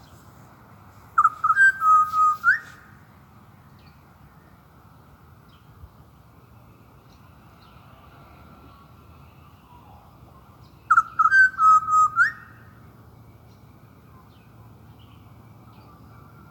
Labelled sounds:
Pied Butcherbird (Cracticus nigrogularis)
- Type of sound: dawn song, song
- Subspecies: nigrogularis
- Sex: male
- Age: adult
- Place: Aspley, Brisbane City, Queensland, Australia
- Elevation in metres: 30
- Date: 2020-09-18 04:59
- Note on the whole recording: pre-dawn song; quite regular repetition of phrase, with one alternate phrase at 1:59, and one seemingly faltering phrase at 2:37; (different, but nearby, bird to that in XC589422, with very different song)